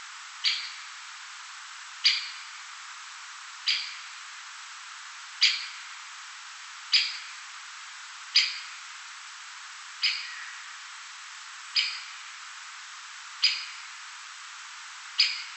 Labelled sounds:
Great Spotted Woodpecker (Dendrocopos major)
- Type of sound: call